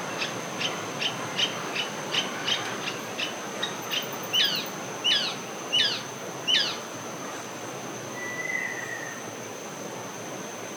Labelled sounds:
Ochre-bellied Flycatcher (Mionectes oleagineus)
- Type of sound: call